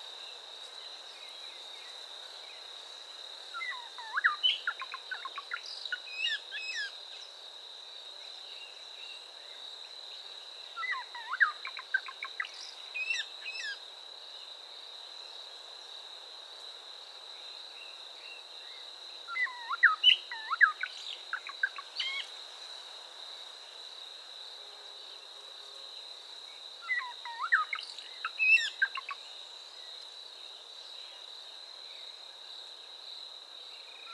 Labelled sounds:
Blue Mockingbird (Melanotis caerulescens)
- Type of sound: song